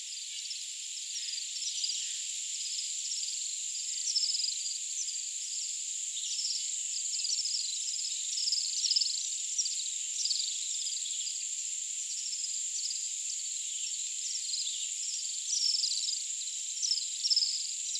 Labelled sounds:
Little Swift (Apus affinis)
- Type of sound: call
- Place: Research Flats on campus, University of Dar es salaam, Tanzania
- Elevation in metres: 100
- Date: 2018-10-27 18:24